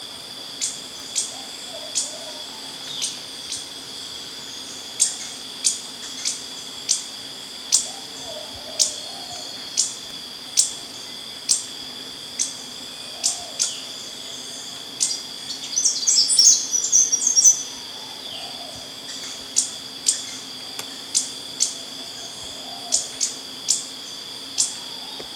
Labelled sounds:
Grey-throated Warbler (Myiothlypis cinereicollis)
- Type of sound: call, song
- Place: Finca Monteverde at Olinda II, Merida, Venezuela
- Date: 2000-07-26 07:00
- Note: ID certainty 100%. (Archiv. tape 112 side B track 11 seq. C)